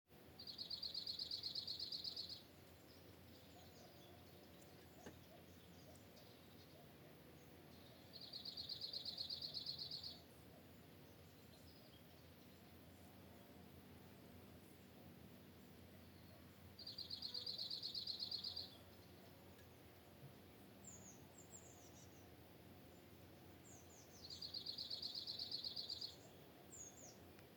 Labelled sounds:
Cirl Bunting (Emberiza cirlus)
- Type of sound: song
- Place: San Pietro in Guarano, Province of Cosenza, Calabria, Italy
- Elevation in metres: 700
- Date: 2023-06-17 08:45